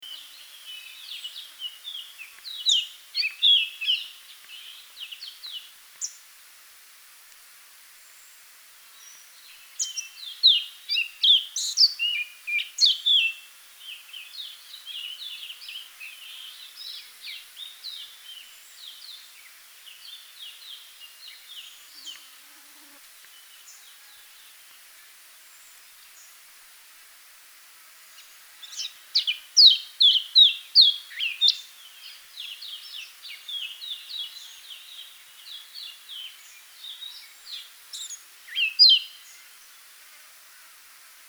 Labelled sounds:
Yellow-throated White-eye (Zosterops metcalfii)
- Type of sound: call
- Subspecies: metcalfii
- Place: Isabel Island - 500m sw of Tiratonga village, Solomon Islands
- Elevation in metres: 550
- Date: 2015-09-23 10:28